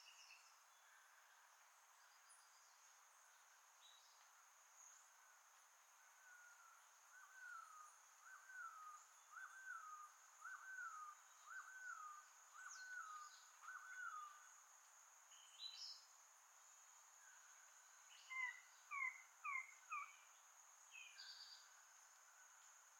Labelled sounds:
Uniform Antshrike (Thamnophilus unicolor)